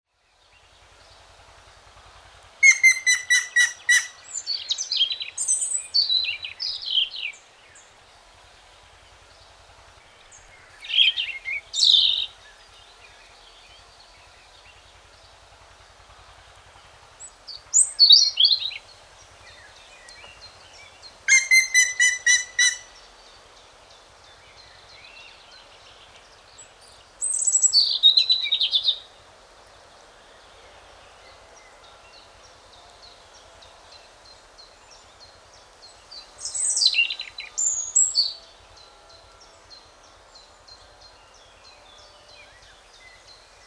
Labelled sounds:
Grey-headed Woodpecker (Picus canus)
- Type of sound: song
- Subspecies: canus
- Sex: male
- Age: adult
- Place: Gmina Leoncin (near Górki), Powiat nowodworski, Mazowieckie, Poland
- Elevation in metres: 70
- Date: 2016-05-09 11:00
- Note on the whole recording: By the hollow made in Alder tree Rare case of breeding in region